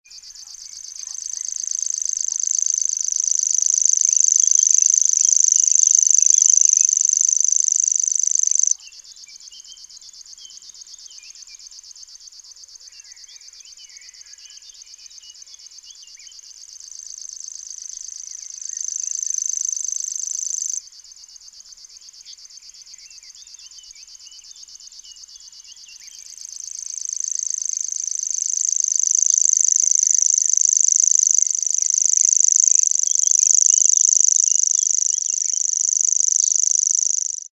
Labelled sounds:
Common Grasshopper Warbler (Locustella naevia)
- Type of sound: song
- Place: Gmina Leoncin, Nowy Dwór Mazowiecki County, Masovian Voivodeship, Poland
- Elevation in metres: 70
- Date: 2015-05-15 22:00